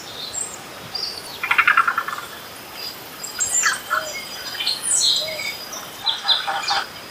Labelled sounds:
Dark-billed Cuckoo (Coccyzus melacoryphus)
- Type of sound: song
- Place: Reserva do Setor Sítio de Recreio Caraíbas-Goiânia, Goiás, Brazil
- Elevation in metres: 750
- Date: 2020-04-23 9:35